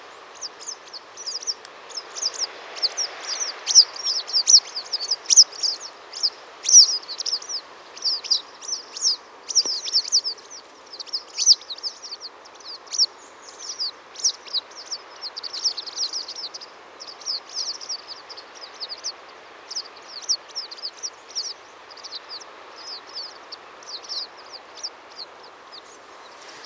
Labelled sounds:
Western Yellow Wagtail (Motacilla flava)
- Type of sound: big flock, flight call
- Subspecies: flavissima
- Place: Île-de-Sein, Finistère, Bretagne, France
- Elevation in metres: 0
- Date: 2020-09-09 08:00